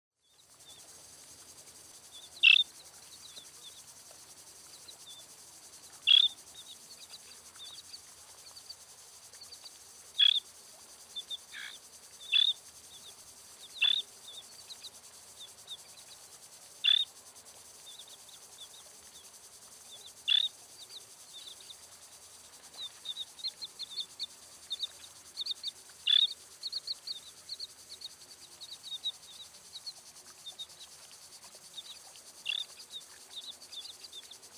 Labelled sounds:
Royal Tern (Thalasseus maximus)
- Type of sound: begging call
- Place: Merritt Island NWR, Pumphouse Road, Brevard County, Florida, United States
- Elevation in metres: 0
- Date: 2015-08-06 11:27